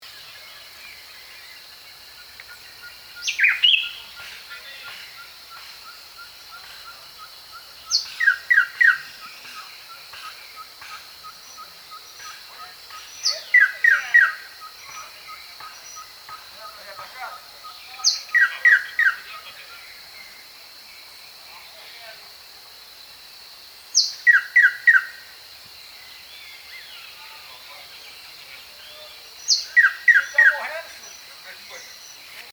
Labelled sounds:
Long-billed Wren (Cantorchilus longirostris)
- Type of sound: song
- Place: Reserva Ecológica de Guapi Açu (REGUA), RJ, Brazil
- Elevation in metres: 30
- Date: 2017-11-09 07:30